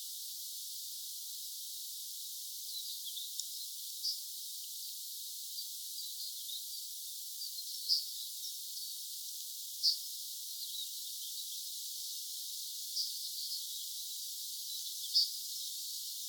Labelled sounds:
Yellowhammer (Emberiza citrinella)
- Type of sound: call